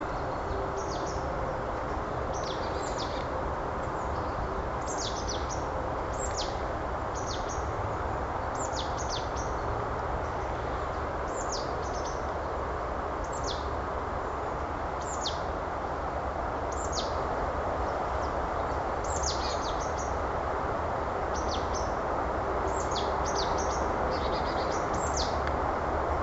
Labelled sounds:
Marsh Tit (Poecile palustris)
- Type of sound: call
- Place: Cheboksary, Russian Federation
- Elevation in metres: 140
- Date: 2012-11-08 12:30